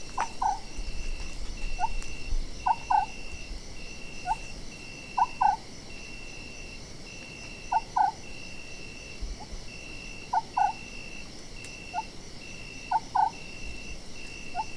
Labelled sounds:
Oriental Scops Owl (Otus sunia)
- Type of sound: call